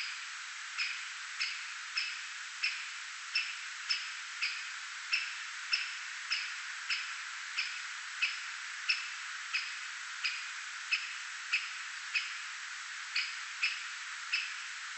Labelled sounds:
Great Spotted Woodpecker (Dendrocopos major)
- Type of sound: call